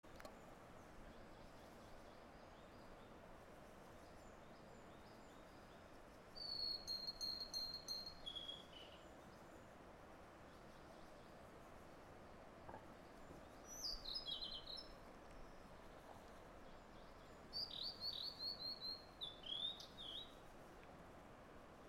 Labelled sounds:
Blue-and-white Flycatcher (Cyanoptila cyanomelana)
- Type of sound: song
- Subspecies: intermedia
- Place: Songjianghe National Forest park, China
- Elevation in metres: 700
- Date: 2014-07-01 13:00